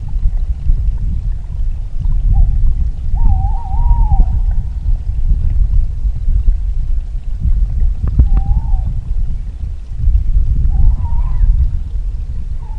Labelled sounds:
Tawny Owl (Strix aluco)